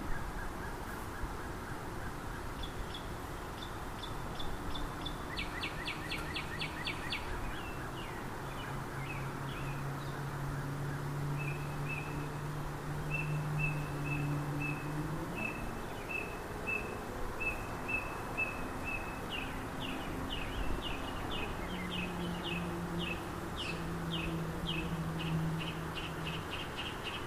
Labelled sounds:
Northern Mockingbird (Mimus polyglottos)
- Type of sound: song